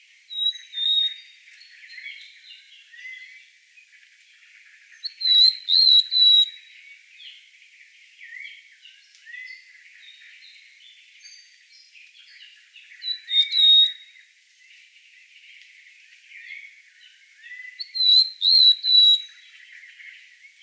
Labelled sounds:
Swynnerton's Robin (Swynnertonia swynnertoni)
- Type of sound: song
- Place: Suni camp, Chita Forest, southern Udzungwa Scarp, Tanzania
- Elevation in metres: 1502
- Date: 2019-07-08 06:46